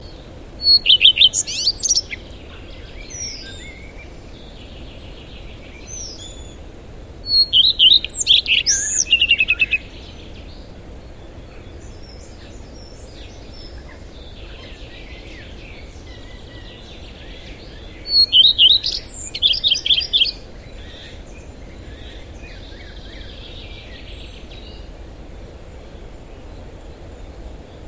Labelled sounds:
Common Redstart (Phoenicurus phoenicurus)
- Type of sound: song
- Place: Kijfhoek, Meijendel, Zuid-Holland, Netherlands
- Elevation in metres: 0
- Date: 2012-05-20 10:30
- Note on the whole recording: up in a tree, on the egde of dune woodland. imitations include Robin, Chiffchaff and Treecreeper